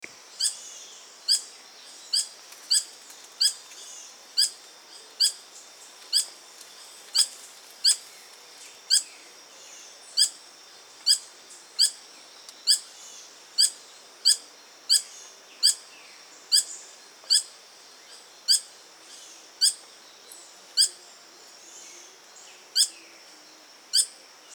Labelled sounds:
Green Hermit (Phaethornis guy)
- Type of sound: call, song
- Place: TInamou Birding Reserve, Manizales, Caldas, Colombia
- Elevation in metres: 1300
- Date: 2018-10-06 11:00
- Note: Sound at lek